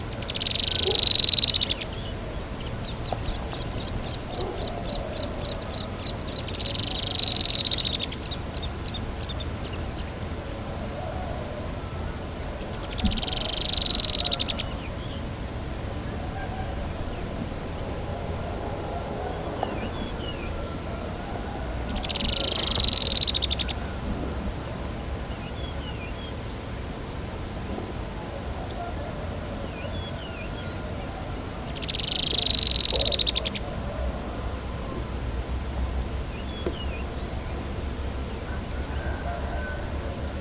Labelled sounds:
Rusty-vented Canastero (Asthenes dorbignyi)